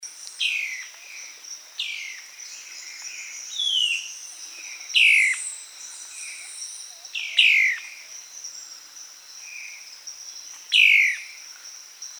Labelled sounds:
Spot-backed Antshrike (Hypoedaleus guttatus)
- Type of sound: call
- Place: Boa Nova, BA - wet forest, Brazil
- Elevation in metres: 825
- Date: 2002-07-23 11:47